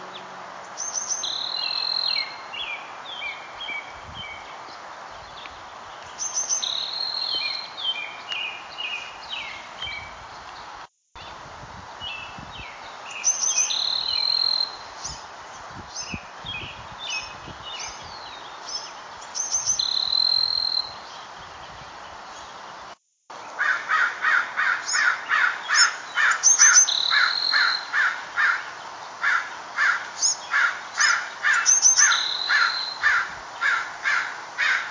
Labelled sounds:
Bewick's Wren (Thryomanes bewickii)
- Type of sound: song
- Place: 49th and L streets, Sacramento, Sacramento County, California, United States
- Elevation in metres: 10
- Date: 2020-06-13 07:28